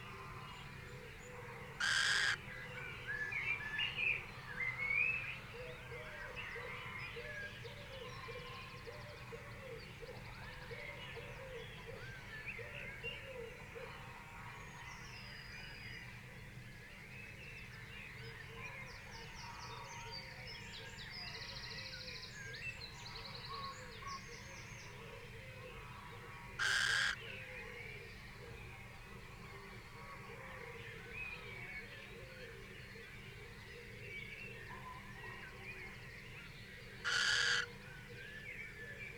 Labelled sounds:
Little Owl (Athene noctua)
- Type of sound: call